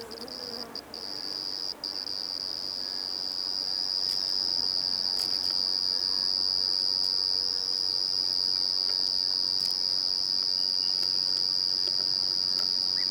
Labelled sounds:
Striped Marsh-cricket (Pteronemobius lineolatus)
- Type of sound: calling song